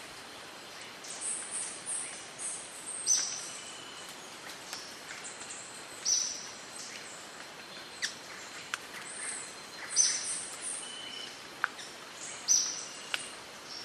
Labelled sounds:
Ornate Flycatcher (Myiotriccus ornatus)
- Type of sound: call